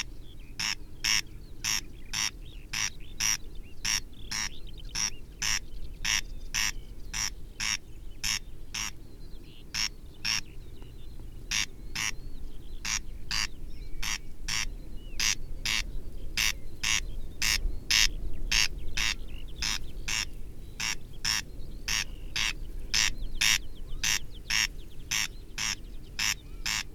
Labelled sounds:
Corn Crake (Crex crex)
- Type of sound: song